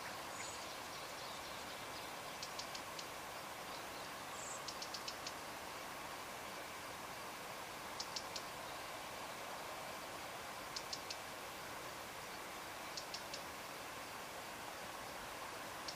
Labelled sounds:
Common Redstart (Phoenicurus phoenicurus)
- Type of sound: call